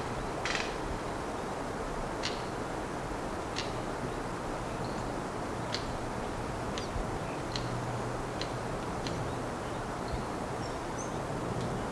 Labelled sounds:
Sickle-winged Guan (Chamaepetes goudotii)